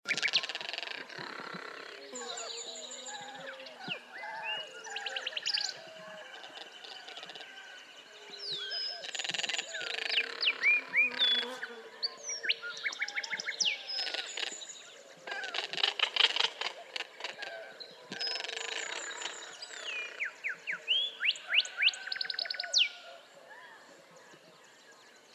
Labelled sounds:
Crested Caracara (Caracara plancus)
- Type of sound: call
- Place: Arroyo Mentidero y Rio Cuchujaqui, Sonora, Mexico
- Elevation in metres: 200
- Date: 2018-07-24 05:56